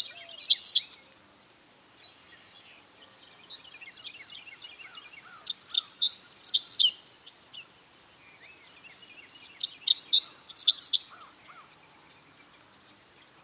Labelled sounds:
Dickcissel (Spiza americana)
- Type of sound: song